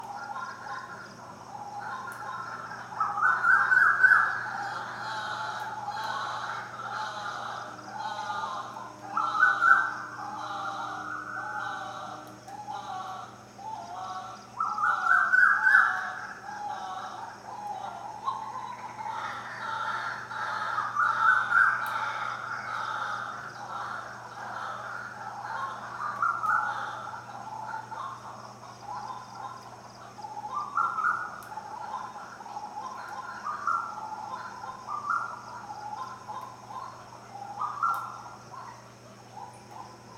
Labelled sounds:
White-breasted Waterhen (Amaurornis phoenicurus)
- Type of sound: call, song
- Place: Baranagar, North 24 Parganas, West Bengal, India
- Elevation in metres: 10
- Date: 2020-04-22 01:17